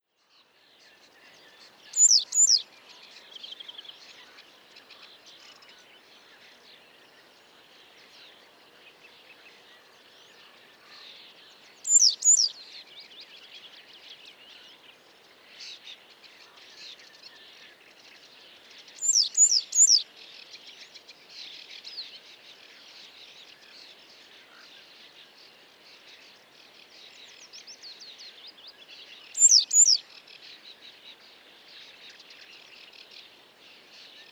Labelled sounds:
Citrine Wagtail (Motacilla citreola)
- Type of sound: song
- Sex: male
- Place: Reola, Kambja Parish, Tartu County, Estonia
- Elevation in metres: 30
- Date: 2022-06-08 06:30